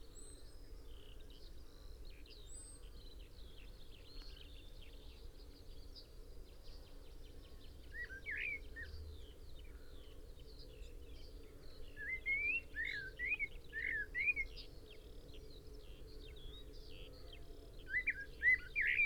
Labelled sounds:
Common Blackbird (Turdus merula)
- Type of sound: song